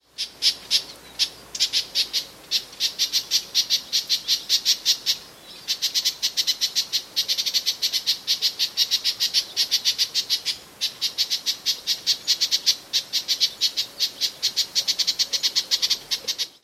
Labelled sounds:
Eastern Olivaceous Warbler (Iduna pallida)
- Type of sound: alarm call
- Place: Neo Chorio, Paphos, Cyprus
- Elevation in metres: 40
- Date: 2018-07-21 07:00